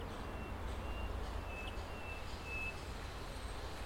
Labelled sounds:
Common Nightingale (Luscinia megarhynchos)
- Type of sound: call, subsong
- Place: Baix Camp (near Cambrils), Tarragona, Catalunya, Spain
- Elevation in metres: 0
- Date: 2020-06-11 11:30